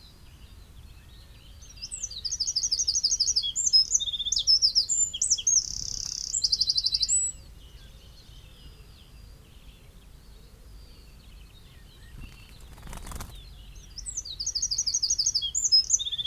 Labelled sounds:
Eurasian Wren (Troglodytes troglodytes)
- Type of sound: song